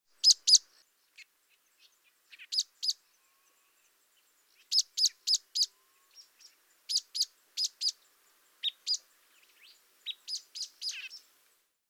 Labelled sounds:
Bar-throated Minla (Actinodura strigula)
- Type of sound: call
- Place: Upper Mandala road, Arrunachal Pradesh, India
- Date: 2018-04-05 12:00